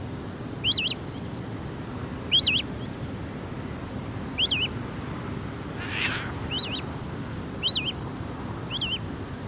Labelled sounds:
Caspian Tern (Hydroprogne caspia)
- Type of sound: begging call, flight call
- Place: Sablons, Isère, Auvergne-Rhône-Alpes, France
- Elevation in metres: 130
- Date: 2023-08-25 08:30